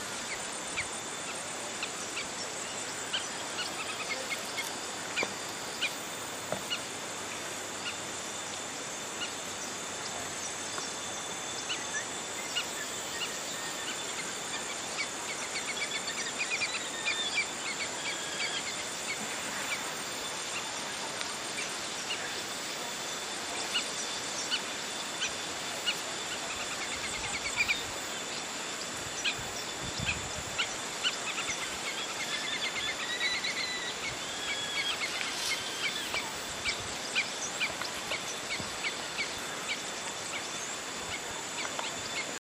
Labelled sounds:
Aplomado Falcon (Falco femoralis)